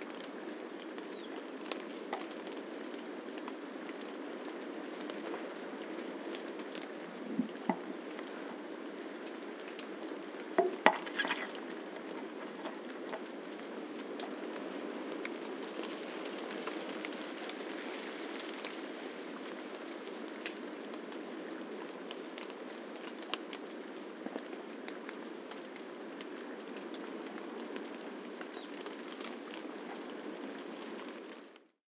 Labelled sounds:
Mountain Wren (Troglodytes solstitialis)
- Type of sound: song